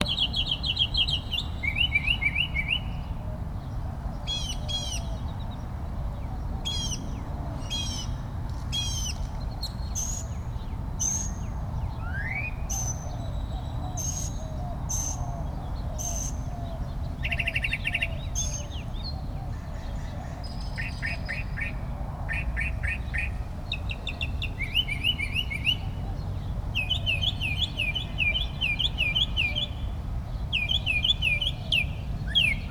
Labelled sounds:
Northern Mockingbird (Mimus polyglottos)
- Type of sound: song
- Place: Groves, Jefferson County, Texas, United States
- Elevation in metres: 0
- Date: 2024-04-14 08:02